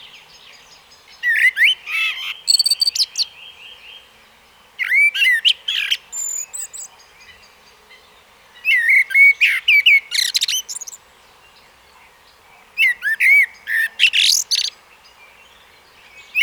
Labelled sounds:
Common Blackbird (Turdus merula)
- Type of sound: song